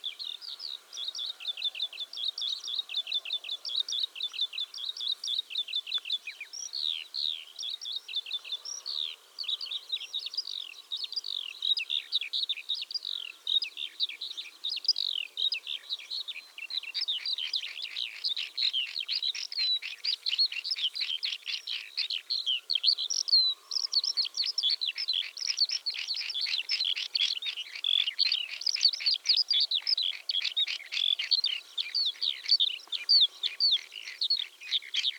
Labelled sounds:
Swinhoe's Snipe (Gallinago megala)
- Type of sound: song